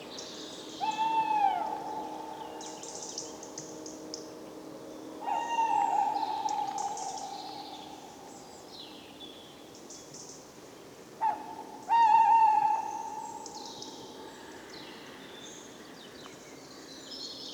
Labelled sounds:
Tawny Owl (Strix aluco)
- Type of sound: song
- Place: Gambaiseuil, Yvelines, Île-de-France, France
- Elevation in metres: 150
- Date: 2021-10-10 08:30